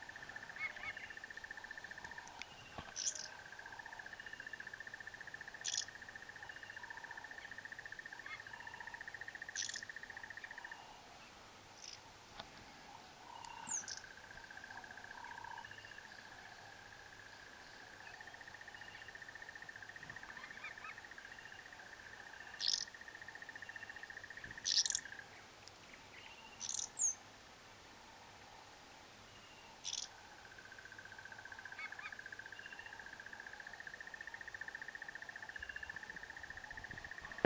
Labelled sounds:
Fiscal Flycatcher (Melaenornis silens)
- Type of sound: call